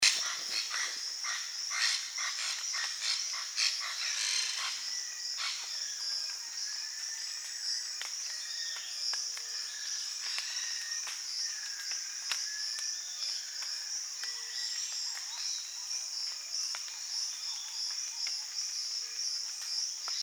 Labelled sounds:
Curl-crested Aracari (Pteroglossus beauharnaisii)
- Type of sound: call
- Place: Reserva Amazonica Lodge, Madre de Dios, Peru
- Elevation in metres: 200
- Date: 2013-12-07 06:00
- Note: Natural vocalizations from a group of 5 about 30m up in canopy of tall Cecropia in low terra firme forest